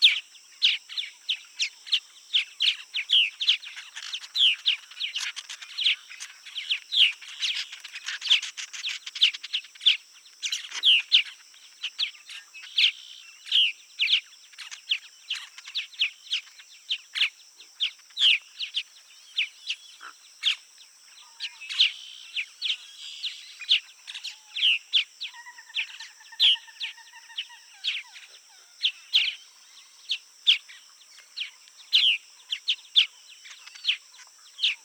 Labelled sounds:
Purple Martin (Progne subis)
- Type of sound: call